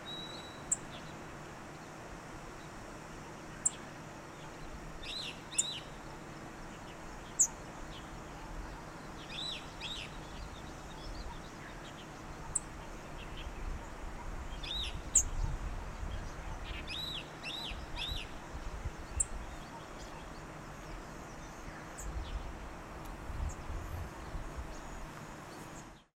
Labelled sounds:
Yellow Bunting (Emberiza sulphurata)
- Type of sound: call